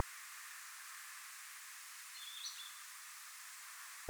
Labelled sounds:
Green Sandpiper (Tringa ochropus)
- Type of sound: flight call
- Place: Maarn, Utrechtse Heuvelrug, Utrecht, Netherlands
- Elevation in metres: 10
- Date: 2019-06-07 02:30